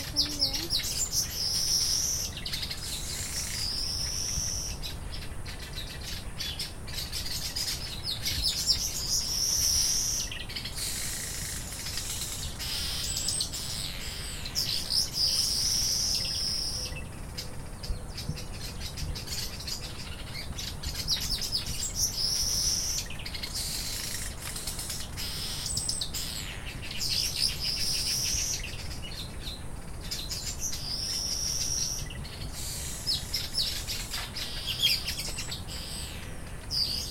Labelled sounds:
Village Weaver (Ploceus cucullatus)
- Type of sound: song